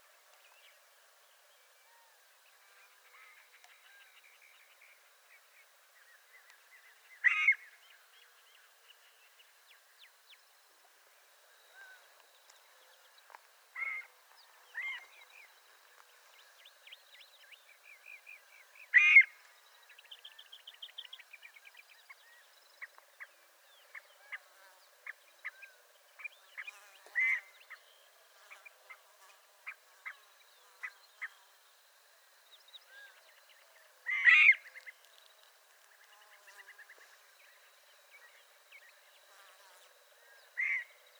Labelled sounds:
Scaled Quail (Callipepla squamata)